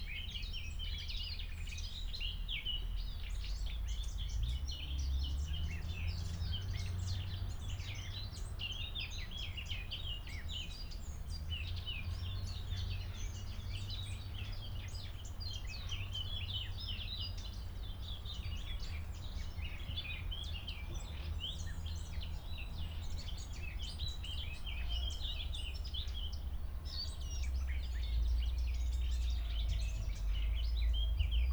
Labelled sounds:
Eurasian Blackcap (Sylvia atricapilla)
- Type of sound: call, song, subsong
- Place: Pergine Valsugana (near Vigalzano), Provincia di Trento, Trentino-Alto Adige, Italy
- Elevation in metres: 550
- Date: 2017-03-21 13:45